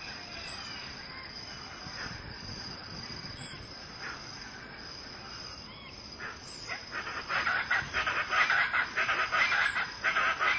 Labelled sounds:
Chaco Chachalaca (Ortalis canicollis)
- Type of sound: call